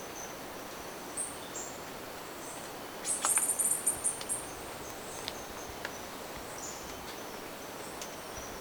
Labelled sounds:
Yellow-throated Bush Tanager (Chlorospingus flavigularis)
- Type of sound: call
- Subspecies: marginatus
- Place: Reserva Natural río Ñambí, Vereda el Barro, Altaquer, Barbacoas, Nariño., Colombia
- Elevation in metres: 1100
- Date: 2014-02-01 07:54